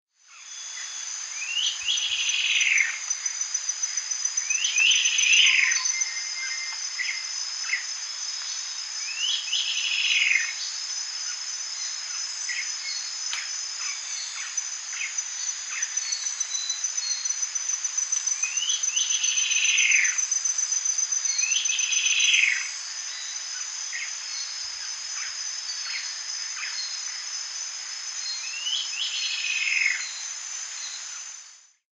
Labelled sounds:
Bluish-slate Antshrike (Thamnomanes schistogynus)
- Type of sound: song
- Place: Peruvian side of R’o Javar’ near Reserva Natural Palmar’, Loreto, Peru
- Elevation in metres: 50
- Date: 2010-08-09 7:00